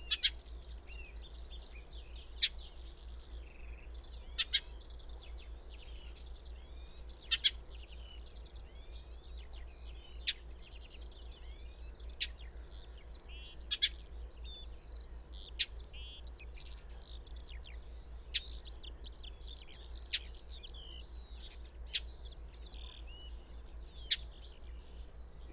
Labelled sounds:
Eurasian Tree Sparrow (Passer montanus)
- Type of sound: call